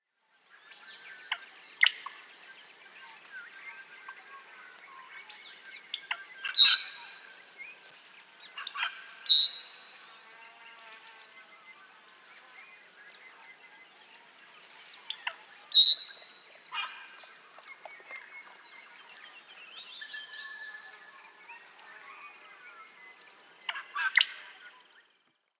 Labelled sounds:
White-fronted Honeyeater (Purnella albifrons)
- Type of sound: call
- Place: Gluepot, South Australia, Australia
- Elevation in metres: 70
- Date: 2016-08-31 06:30